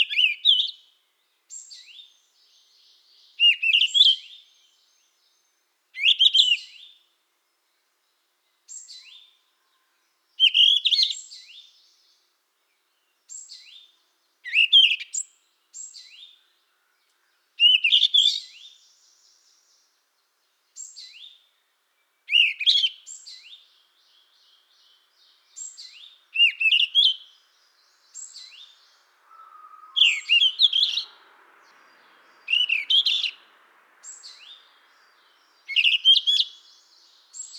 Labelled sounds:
Yellow-rumped Flycatcher (Ficedula zanthopygia)
- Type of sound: song